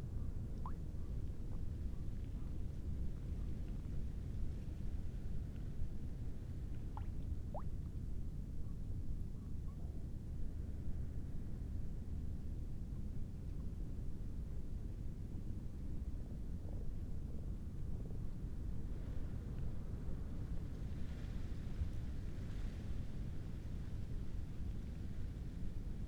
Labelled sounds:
Common Frog (Rana temporaria)
- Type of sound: advertisement call